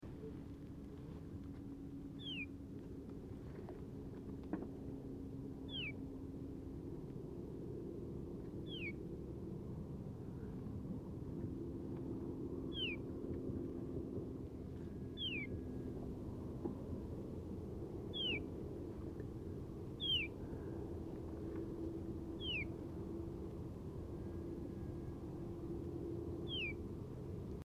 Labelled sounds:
Bar-tailed Lark (Ammomanes cinctura)
- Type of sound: call
- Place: Al Madinah Province, Saudi Arabia
- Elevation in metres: 40
- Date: 2018-10-04 07:00